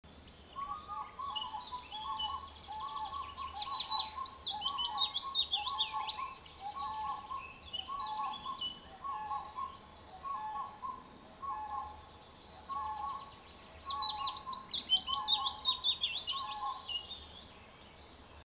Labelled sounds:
Common Crane (Grus grus)
- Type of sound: song
- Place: Inowłódz, Dolina Pilicy, Poland
- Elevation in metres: 180
- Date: 2012-05-03 06:10